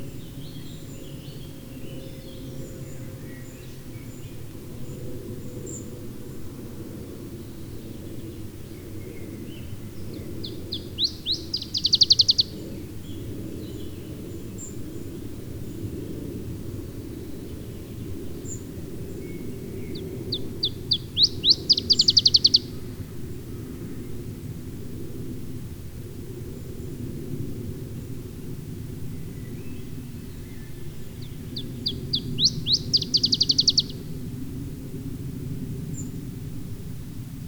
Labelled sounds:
Iberian Chiffchaff (Phylloscopus ibericus)
- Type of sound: song